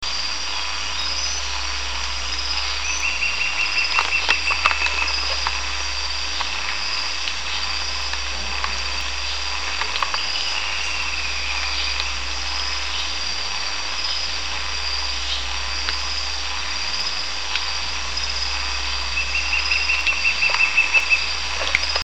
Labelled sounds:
East Amazonian Fire-eye (Pyriglena leuconota)
- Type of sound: song
- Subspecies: pernambucensis
- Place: Brazil Engenho Cachoeira Linda, Barreiros, Pernambuco, Brazil
- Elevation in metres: 80
- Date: 2004-10-11 5:32